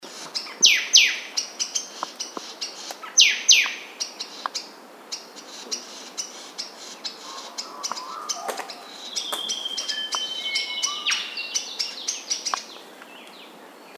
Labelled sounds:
Sooty Thicket Fantail (Rhipidura threnothorax)
- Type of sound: call
- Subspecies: threnothorax
- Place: Varirata National Park, National Capital District, Papua New Guinea
- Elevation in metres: 750
- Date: 2007-06-30 07:43